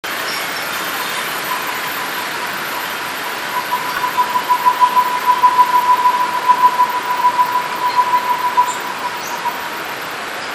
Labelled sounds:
Short-tailed Antthrush (Chamaeza campanisona)
- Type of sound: song
- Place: PE Intervales, Ribeirao Grande, São Paulo, Brazil
- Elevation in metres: 950
- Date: 2018-09-12 15:36